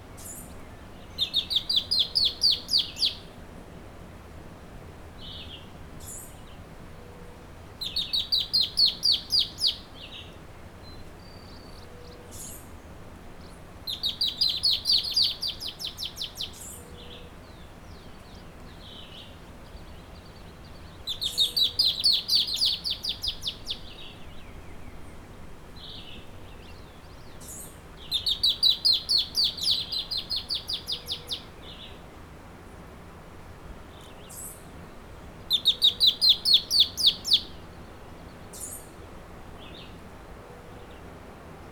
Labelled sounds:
Black-throated Antbird (Myrmophylax atrothorax)
- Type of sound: song